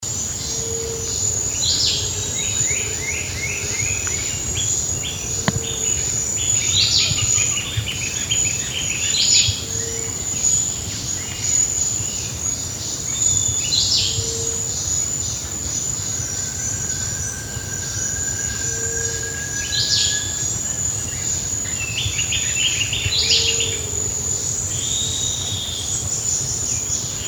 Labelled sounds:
Lesser Greenlet (Pachysylvia decurtata)
- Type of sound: song
- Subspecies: minor
- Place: Manabí: Reserva Lalo Loor, stream, Ecuador
- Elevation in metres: 75
- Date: 2023-10-23 06:30